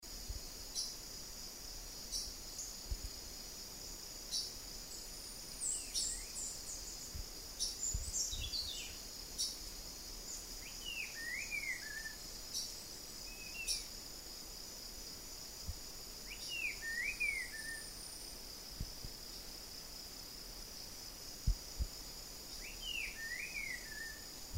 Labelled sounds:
Slate-colored Grosbeak (Saltator grossus)
- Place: Colombia mitu, Colombia
- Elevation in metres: 260
- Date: 2010-12-18 12:30